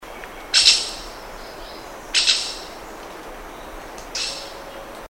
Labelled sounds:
Squirrel Cuckoo (Piaya cayana)
- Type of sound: flight call
- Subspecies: nigricrissa
- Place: Tandayapa Bird Lodge, Tandayapa Valley, Pichincha, Ecuador
- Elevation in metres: 1770
- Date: 2002-12-17 10:30